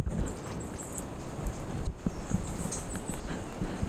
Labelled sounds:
Marvelous Spatuletail (Loddigesia mirabilis)
- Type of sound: flight call
- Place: Florida District (near Pomacochas), Bongará Province, Amazonas, Peru
- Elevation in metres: 2200
- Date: 2022-11-16 16:00